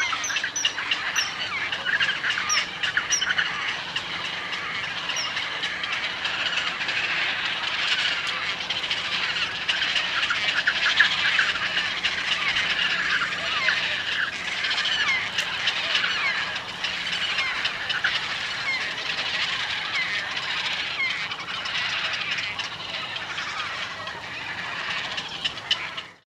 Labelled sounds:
Painted Stork (Mycteria leucocephala)
- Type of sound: call